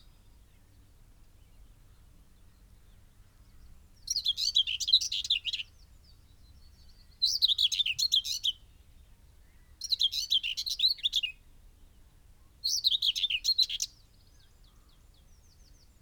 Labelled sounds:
Common Whitethroat (Curruca communis)
- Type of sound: song